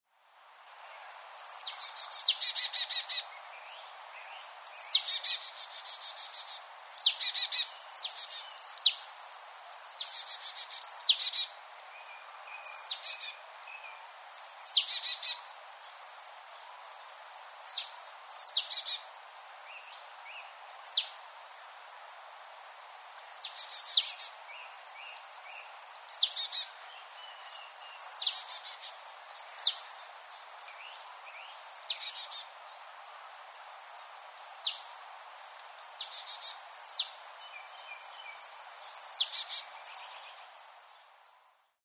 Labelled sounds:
Marsh Tit (Poecile palustris)
- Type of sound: call
- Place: Het Lint, Meijendel, Wassenaar, ZH, Netherlands
- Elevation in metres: 6
- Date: 2012-03-29 09:40
- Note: Two foraging birds (pair?). In the end they move further away. [52.124, 4.331]